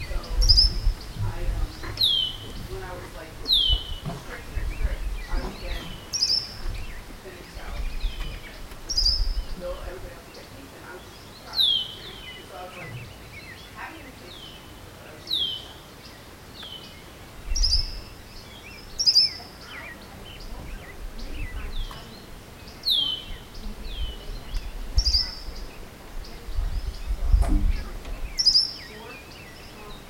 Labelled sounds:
Red-winged Blackbird (Agelaius phoeniceus)
- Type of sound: call, pink
- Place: South Creek Township (near Gillett), Bradford County, Pennsylvania, United States
- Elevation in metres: 360
- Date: 2020-07-14 13:00